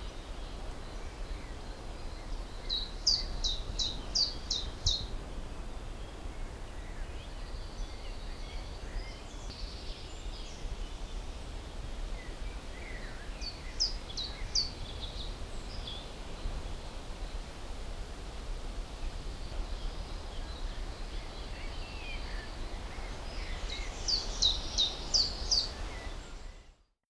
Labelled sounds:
Common Chiffchaff (Phylloscopus collybita)
- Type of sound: song